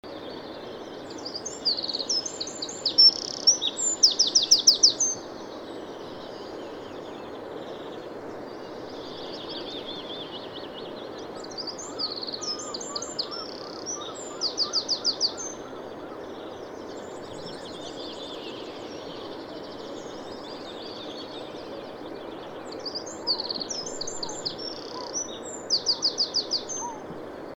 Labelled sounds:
Eurasian Wren (Troglodytes troglodytes)
- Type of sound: song
- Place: Lange Paal, Vlieland, Netherlands
- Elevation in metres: 0
- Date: 2010-05-02 6:36